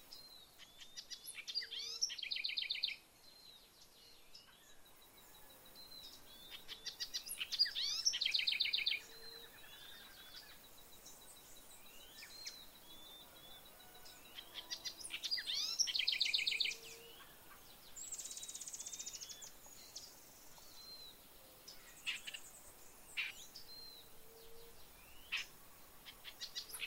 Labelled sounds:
House Wren (Troglodytes aedon)
- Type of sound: song